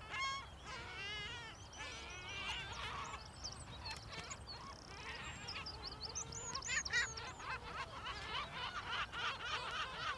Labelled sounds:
Lesser Black-backed Gull (Larus fuscus)